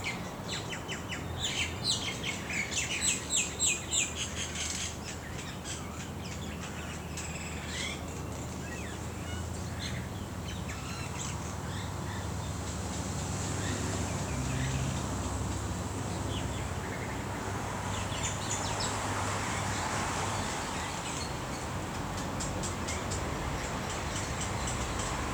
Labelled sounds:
Common Myna (Acridotheres tristis)